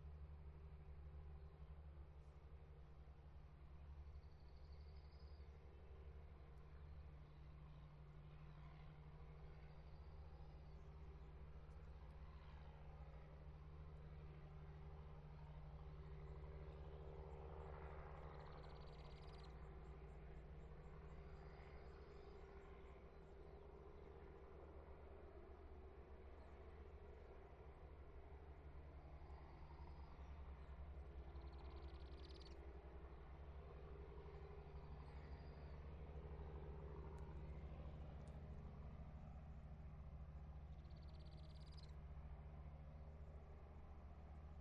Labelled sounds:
Black-throated Thistletail (Asthenes harterti)
- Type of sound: song